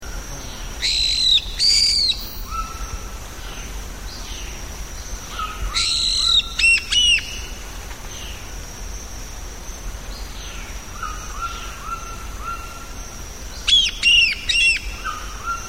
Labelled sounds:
White-bellied Parrot (Pionites leucogaster)
- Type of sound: Calls on perch
- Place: Km 6 on road to Warnes, Riberalta, Beni, Bolivia
- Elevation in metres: 135
- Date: 1994-03-28 9:00